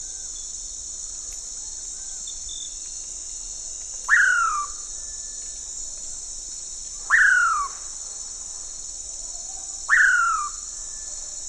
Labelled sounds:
Ocellated Poorwill (Nyctiphrynus ocellatus)
- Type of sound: song
- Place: Bolivia
- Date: 2006-08-23
- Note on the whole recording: track albicollis